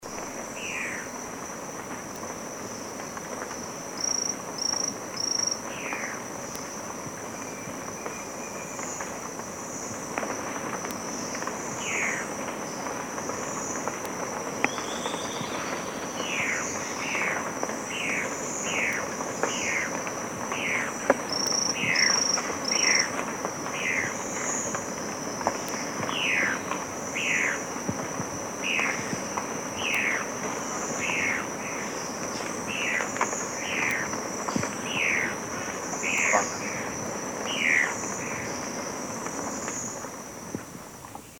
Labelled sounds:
Bicolored Antbird (Gymnopithys bicolor)
- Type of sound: call
- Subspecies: aequatorialis
- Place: Esmeraldas: El Placer, Ecuador
- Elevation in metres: 670
- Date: 1983-10-26